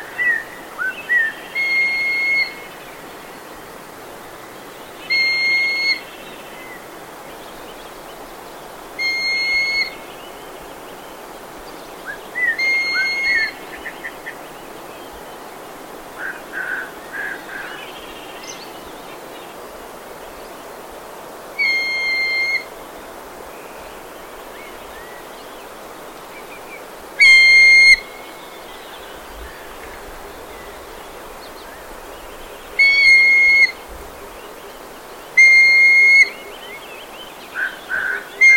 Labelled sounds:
Chinese Monal (Lophophorus lhuysii)
- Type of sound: song